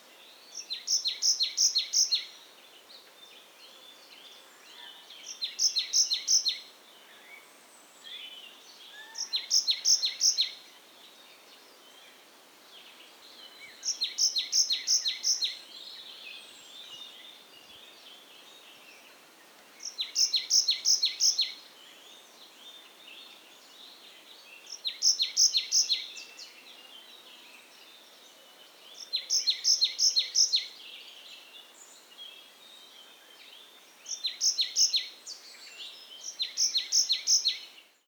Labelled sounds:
Marsh Tit (Poecile palustris)
- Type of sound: song